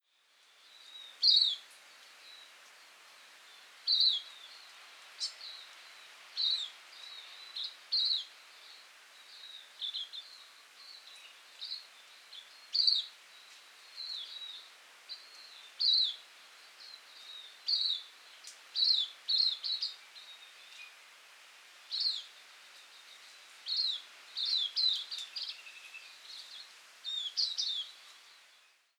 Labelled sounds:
Silvereye (Zosterops lateralis)
- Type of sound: call
- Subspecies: lateralis
- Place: Mangere Island, Chatham Islands, New Zealand
- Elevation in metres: 50
- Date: 2019-03-24 10:00